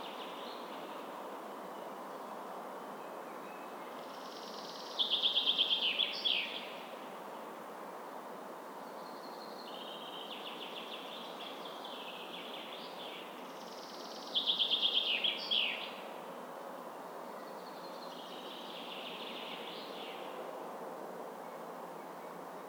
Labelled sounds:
Common Chaffinch (Fringilla coelebs)
- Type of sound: song